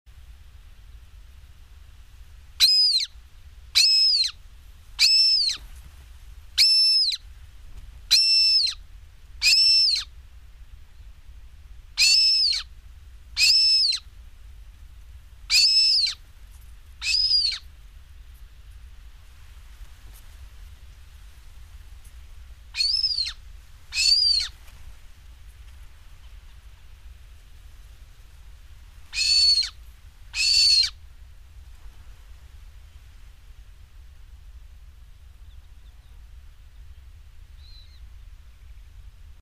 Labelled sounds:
Montagu's Harrier (Circus pygargus)
- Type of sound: call
- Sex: female
- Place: Sierra Norte de Sevilla (near Gerena), Sevilla, Andalucía, Spain
- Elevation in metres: 60
- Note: cortejo de una pareja de la especie en un cultivo de cereal. Día con mucho viento